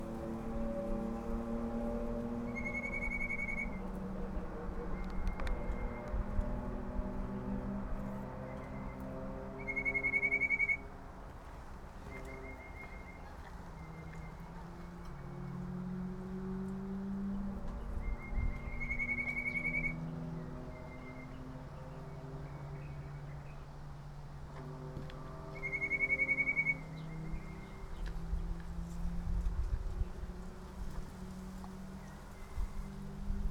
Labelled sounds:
Rufous-capped Babbler (Cyanoderma ruficeps)
- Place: Changtan St. [New Taipei City Bus], New Taipei City, Taiwan
- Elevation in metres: 20
- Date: 2023-02-19 08:40